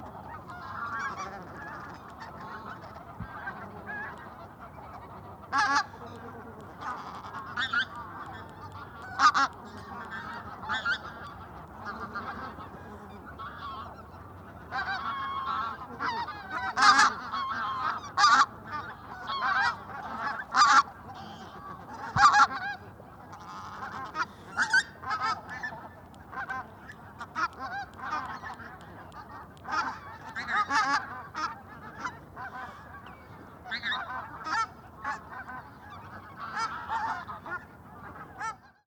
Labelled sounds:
Pink-footed Goose (Anser brachyrhynchus)
- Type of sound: call